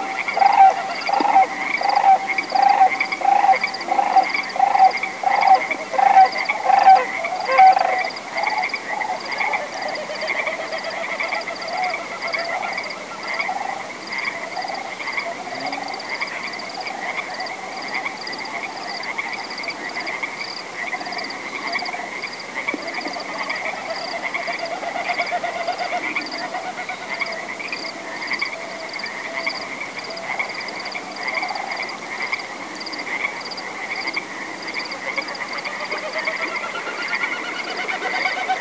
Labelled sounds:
Sandhill Crane (Antigone canadensis)
- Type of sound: call